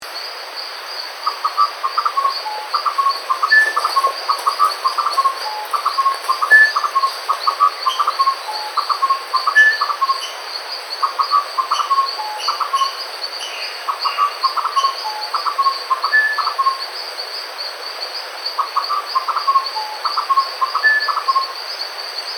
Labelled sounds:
Song Wren (Cyphorhinus phaeocephalus)
- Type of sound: song
- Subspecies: phaeocephalus
- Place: Buenaventura Reserve, El Oro, Ecuador
- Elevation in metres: 500
- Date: 2007-12-30 16:30